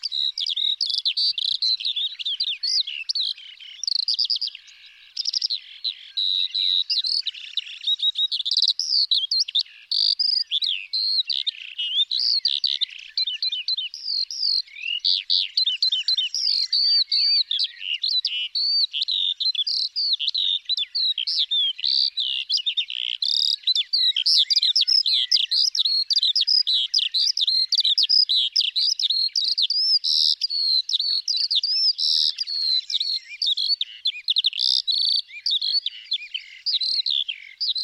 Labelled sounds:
Eurasian Skylark (Alauda arvensis)
- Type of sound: song
- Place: Trévillach, Pyrénées-Orientales, Occitanie, France
- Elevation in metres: 600
- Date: 2017-05-28 06:00